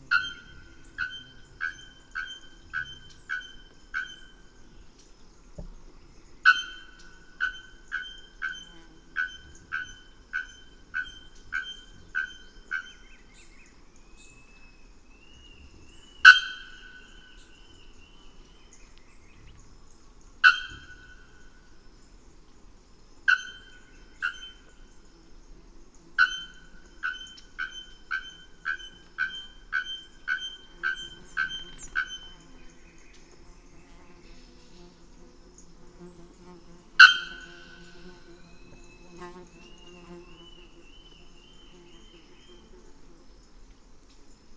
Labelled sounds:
Bare-throated Bellbird (Procnias nudicollis)
- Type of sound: song